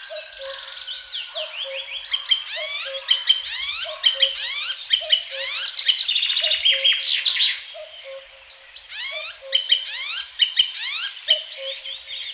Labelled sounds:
Icterine Warbler (Hippolais icterina)
- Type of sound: song